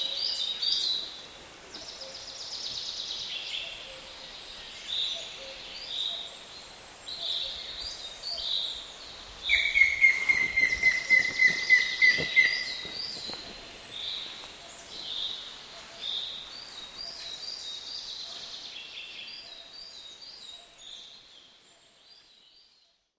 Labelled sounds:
Grey-headed Woodpecker (Picus canus)
- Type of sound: song